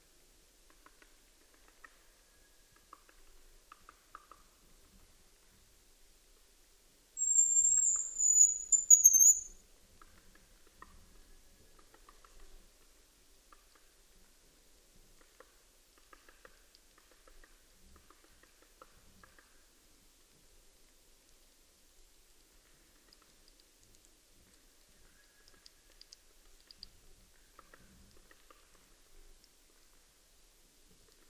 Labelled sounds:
Hazel Grouse (Tetrastes bonasia)
- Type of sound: song